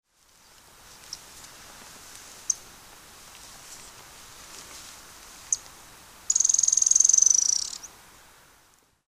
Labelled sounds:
White-browed Tit-Spinetail (Leptasthenura xenothorax)
- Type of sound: song
- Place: Abra Malaga (Polylepis woodland), Peru
- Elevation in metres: 4000
- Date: 2011-11-12 7:00